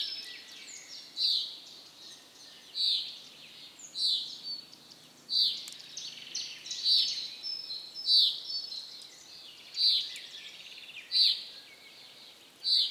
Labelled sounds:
Common Chaffinch (Fringilla coelebs)
- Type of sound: call